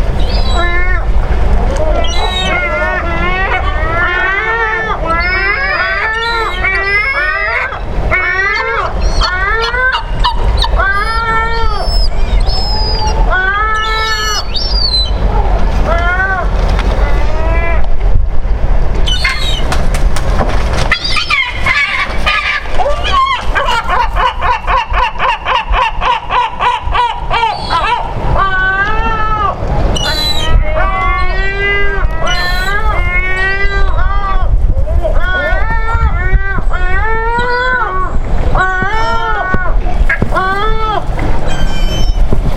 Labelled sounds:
Yellow-legged Gull (Larus michahellis)
- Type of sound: call, song
- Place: L'Ametlla de Mar, Tarragona, Catalunya, Spain
- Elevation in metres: 0
- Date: 2023-10-11 18:00